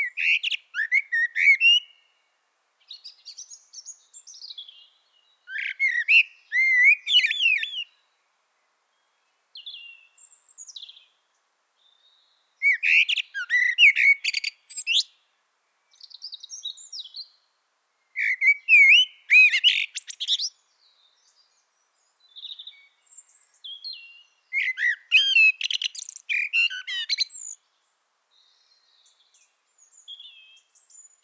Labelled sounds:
Common Blackbird (Turdus merula)
- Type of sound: song